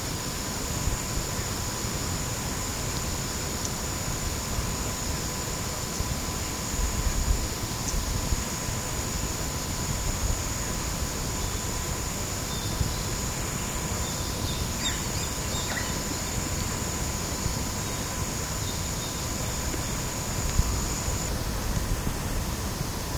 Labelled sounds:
Variable Goshawk (Accipiter hiogaster)